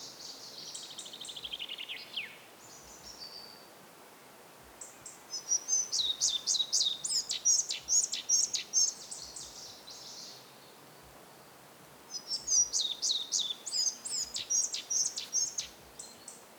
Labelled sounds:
Semicollared Flycatcher (Ficedula semitorquata)